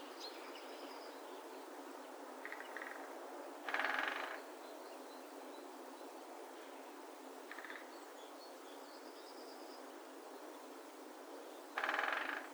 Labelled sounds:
Lesser Spotted Woodpecker (Dryobates minor)
- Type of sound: drumming